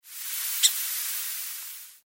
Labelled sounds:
Black-crested Finch (Lophospingus pusillus)
- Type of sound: song
- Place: San Jose de Las Salinas, Tulumba, Cordoba, Argentina
- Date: 2007-03-06